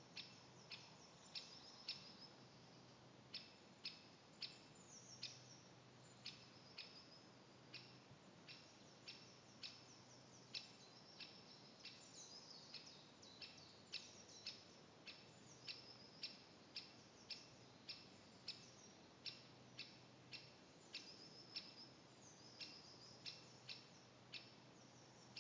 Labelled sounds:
Great Spotted Woodpecker (Dendrocopos major)
- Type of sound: call